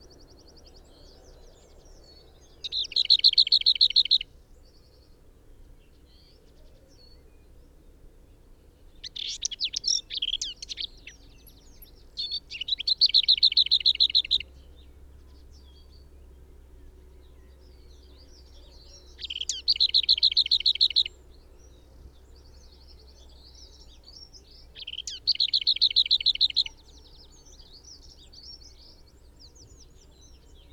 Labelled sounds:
Lesser Whitethroat (Curruca curruca)
- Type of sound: song
- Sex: male
- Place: Ryedale District (near Helperthorpe), North Yorkshire, England, United Kingdom
- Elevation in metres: 80
- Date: 2014-04-27 06:31